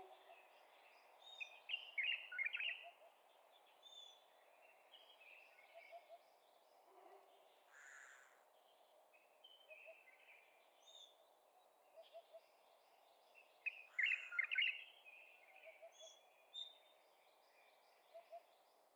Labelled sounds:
Eurasian Hoopoe (Upupa epops)
- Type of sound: song